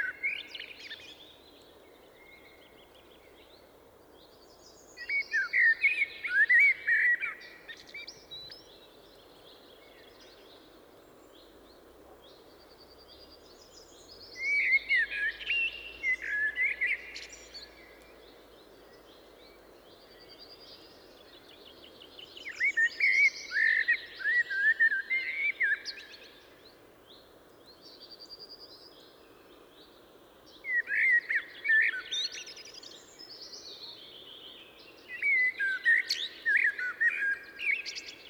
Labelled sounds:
Common Blackbird (Turdus merula)
- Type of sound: song